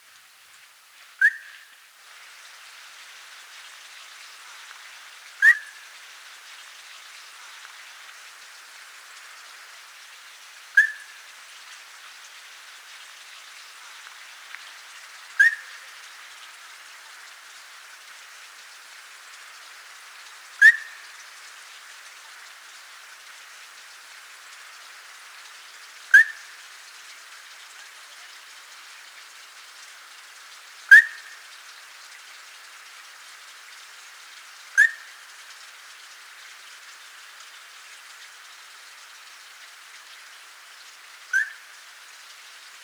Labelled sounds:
Moustached Turca (Pteroptochos megapodius)
- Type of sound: call
- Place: Lagunillas, San José de Maipo, Santiago, Chile
- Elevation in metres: 1220
- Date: 2022-07-15 17:40